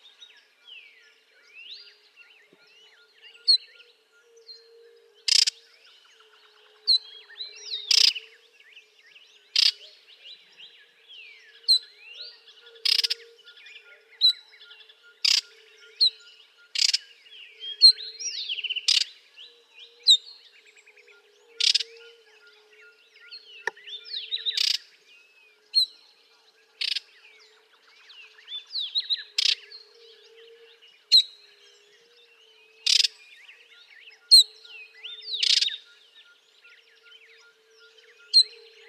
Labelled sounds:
Streak-backed Oriole (Icterus pustulatus)